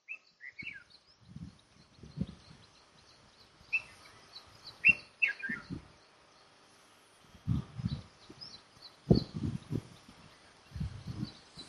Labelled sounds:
Red-vented Bulbul (Pycnonotus cafer)
- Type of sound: call
- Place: BTPS-DEEPNAGAR-500 MW TURBINE/400KV YARD ROAD:, India
- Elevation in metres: 200
- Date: 2016-08-19